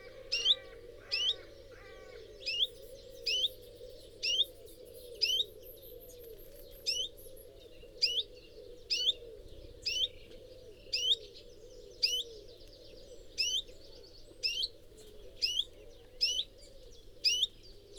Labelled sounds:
Common Chiffchaff (Phylloscopus collybita)
- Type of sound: call